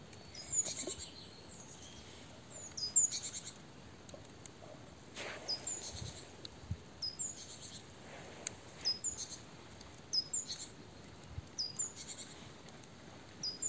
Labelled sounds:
Great Tit (Parus major)
- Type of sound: alarm call
- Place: Soto del Real - Reserva de la biosfera Cuencas altas de los ríos Manzanares, Lozoya y Guadarrama, Spain
- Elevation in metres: 1000
- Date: 2020-03-14 12:07